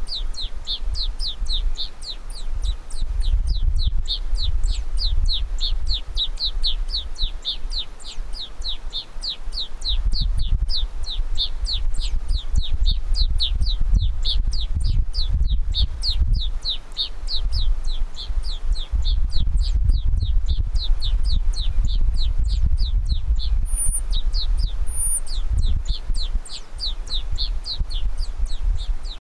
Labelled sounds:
Brandt's Mountain Finch (Leucosticte brandti)
- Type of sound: call